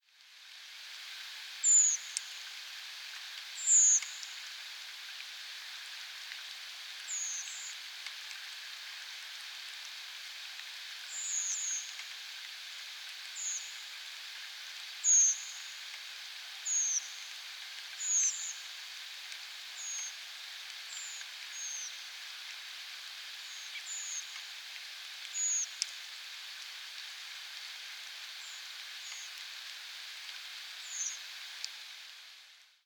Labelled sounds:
Redwing (Turdus iliacus)
- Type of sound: nocturnal flight call
- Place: Tarnos, Landes, Nouvelle-Aquitaine, France
- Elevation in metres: 40
- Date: 2020-11-20 04:23